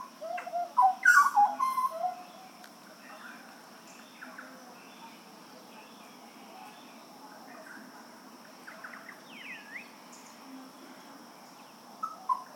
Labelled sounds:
Silver-backed Butcherbird (Cracticus argenteus)